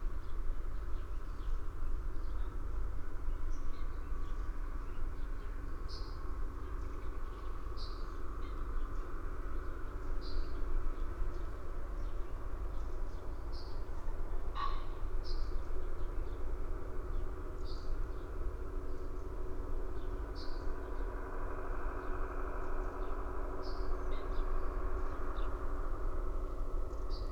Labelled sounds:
Common Pheasant (Phasianus colchicus)